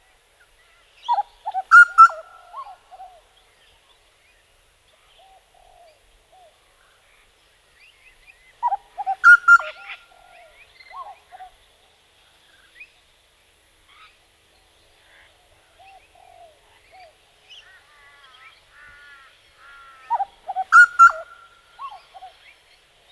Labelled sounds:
Grey Butcherbird (Cracticus torquatus)
- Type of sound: song